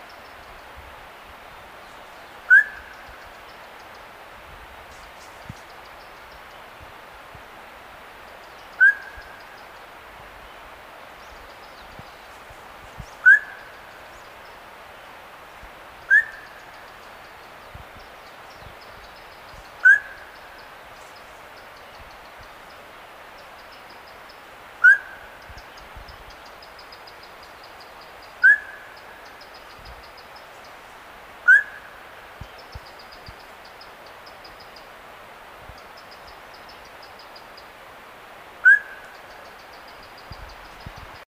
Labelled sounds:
Moustached Turca (Pteroptochos megapodius)
- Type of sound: call